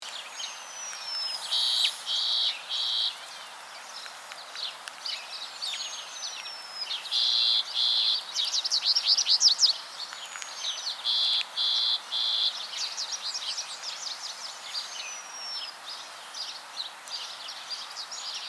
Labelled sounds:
Harris's Sparrow (Zonotrichia querula)
- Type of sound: call, song
- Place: Powderhorn Park, Minneapolis, Hennepin, Minnesota, United States
- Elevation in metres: 260
- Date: 2013-05-15 07:06
- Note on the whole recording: A flock of approximately 8 birds foraging on the ground next to a children's playground in an urban park. Sometimes fleeing to nearby bush for cover, or flying up into small trees. Includes at least 4 types of vocalizations: Recorded with internal microphone of Olympus LS-10S. Significantly filtered low frequencies for airplane, urban noise, etc. Loud footsteps from recordist around 0:25